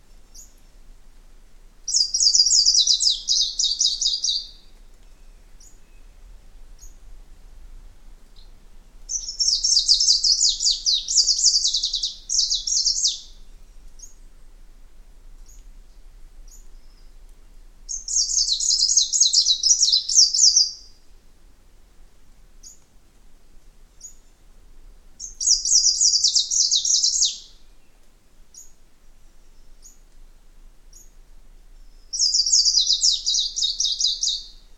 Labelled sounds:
Greenish Warbler (Phylloscopus trochiloides)
- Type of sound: song